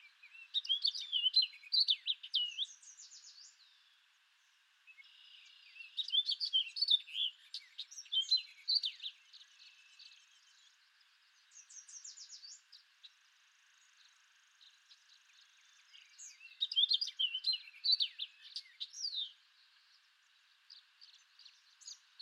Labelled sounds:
Baltimore Oriole (Icterus galbula)
- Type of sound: dawn song